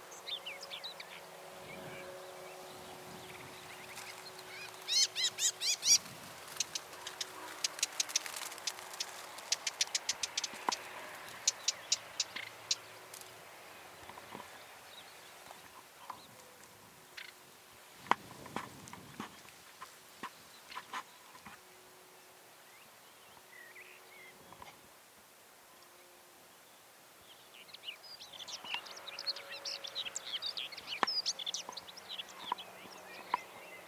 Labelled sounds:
Common Whitethroat (Curruca communis)